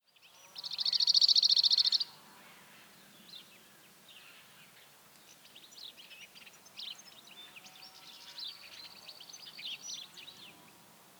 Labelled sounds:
Cirl Bunting (Emberiza cirlus)
- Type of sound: song
- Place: Marnaves, Tarn, Occitanie, France
- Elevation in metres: 440
- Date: 2017-02-26 11:15
- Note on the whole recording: Same bird as XC357795. High-pass filter (1000Hz, 6dB)